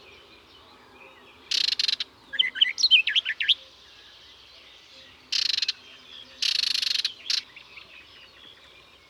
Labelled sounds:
Barred Warbler (Curruca nisoria)
- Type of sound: call, song
- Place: Penderi, Valles pagasts, Latvia
- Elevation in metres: 40
- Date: 2006-06-04 08:11